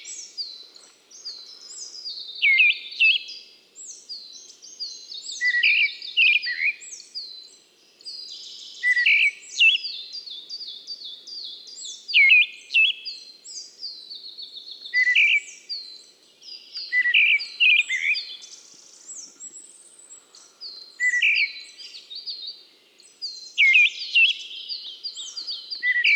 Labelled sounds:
Eyebrowed Thrush (Turdus obscurus)
- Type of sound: song